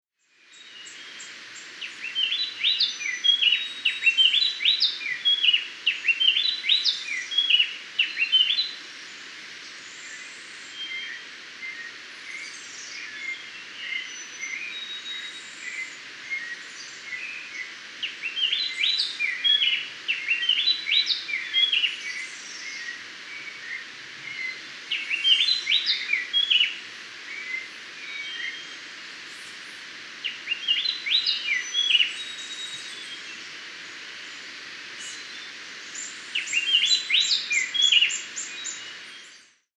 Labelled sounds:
Grey-breasted Wood Wren (Henicorhina leucophrys)
- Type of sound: song
- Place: Tapantí NP, Cartago, Costa Rica
- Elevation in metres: 1250
- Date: 2010-03-17 06:15